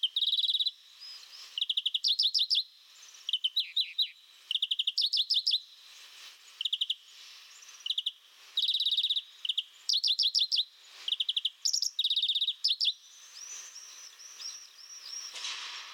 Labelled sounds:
European Greenfinch (Chloris chloris)
- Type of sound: call